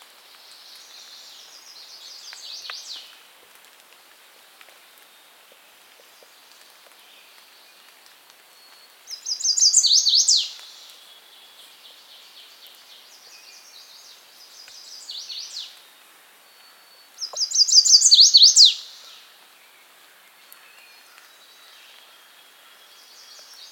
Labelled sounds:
Chestnut-sided Warbler (Setophaga pensylvanica)
- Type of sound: song